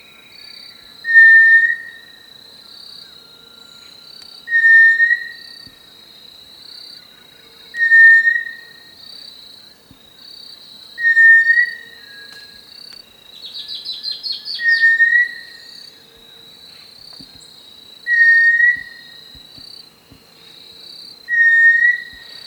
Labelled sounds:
Cinereous Tinamou (Crypturellus cinereus)
- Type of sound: song
- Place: Fazenda São José access road, MT, Brazil
- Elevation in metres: 260
- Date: 2022-07-22 07:37